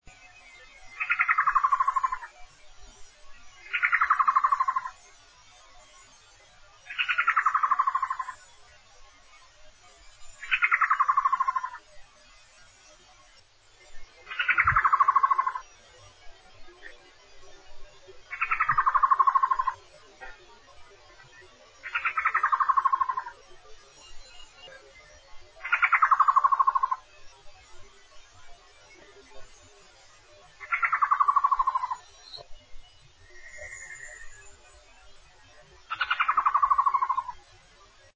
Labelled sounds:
Manu Antbird (Cercomacra manu)
- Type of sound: call, song
- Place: Camp Site Sepriato2, Cusco, coordinates-11.49, -72.47, Peru
- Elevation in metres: 400
- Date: 2005-07-24 10:00
- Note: Calls of one bird hidden in tree-climbing bamboo (Guadua). Identified by Dan Lane. Also in Sepriato checklist